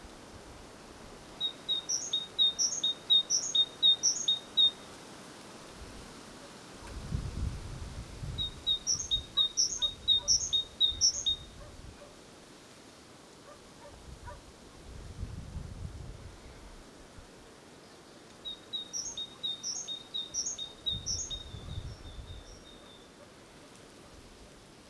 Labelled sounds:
Great Tit (Parus major)
- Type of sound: song